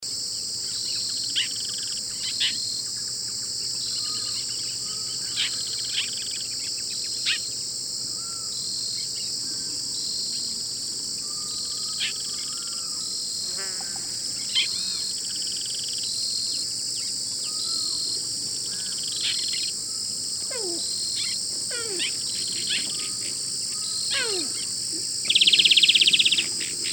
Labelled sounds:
Unicolored Blackbird (Agelasticus cyanopus)
- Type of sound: call, song
- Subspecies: cyanopus
- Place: Aquidauana, MS. Fazenda Aguapé, Brazil
- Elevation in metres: 128
- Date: 2004-07-15 07:12